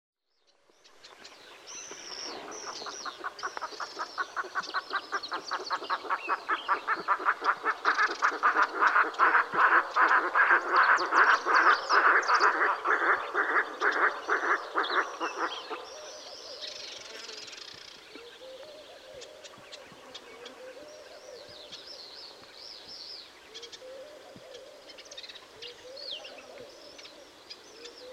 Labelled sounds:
Monteiro's Hornbill (Tockus monteiri)